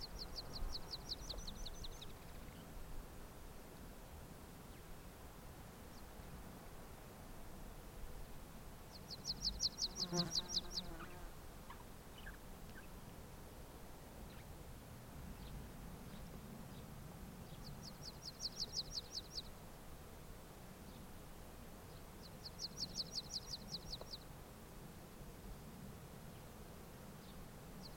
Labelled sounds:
Meadow Pipit (Anthus pratensis)
- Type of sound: song